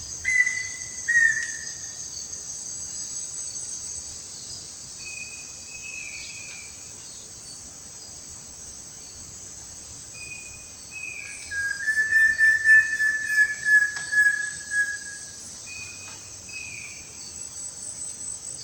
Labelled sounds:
Black-faced Antthrush (Formicarius analis)
- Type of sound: song